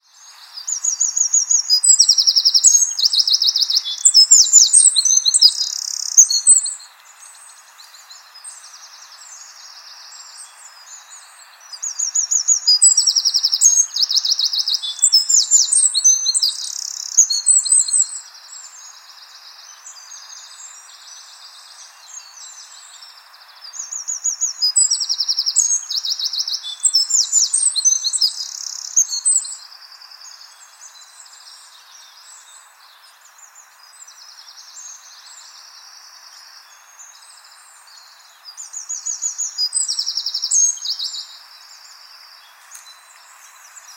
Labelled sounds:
Eurasian Wren (Troglodytes troglodytes)
- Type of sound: song
- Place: Dommelplantsoen, Eindhoven, Noord-Brabant, Netherlands
- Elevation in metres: 20
- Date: 2020-03-14 10:25